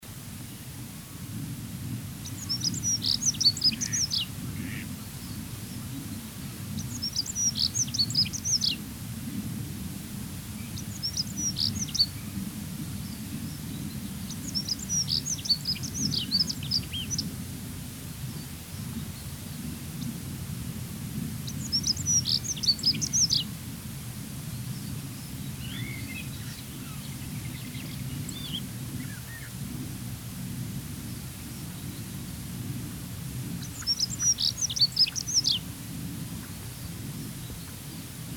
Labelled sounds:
Dunnock (Prunella modularis)
- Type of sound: song
- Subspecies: modularis
- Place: Hallands Väderö, Sweden
- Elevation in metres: 5
- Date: 2017-05-06 08:32
- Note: different bird from XC368354, from top of leafless bush. Low juniper scrub with scattered deciduous bushes